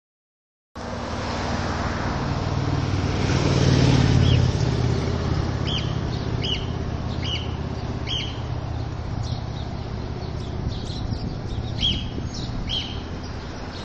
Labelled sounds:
Cockatiel (Nymphicus hollandicus)
- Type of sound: call
- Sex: male
- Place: sevilla, andalucía, Spain
- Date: 2015-05-05